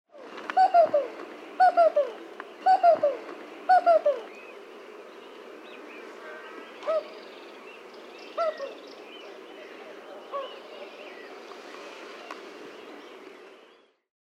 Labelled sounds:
White-throated Tapaculo (Scelorchilus albicollis)
- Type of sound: call
- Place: Parque Nacional La Campana, Sector Cajón, V Región, Chile
- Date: 2018-12-09 09:00